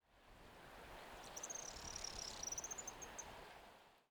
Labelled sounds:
Grey-flanked Cinclodes (Cinclodes oustaleti)
- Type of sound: song
- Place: Estero de ojos de Agua - Vega, Chile
- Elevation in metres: 2100
- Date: 2022-04-24 12:00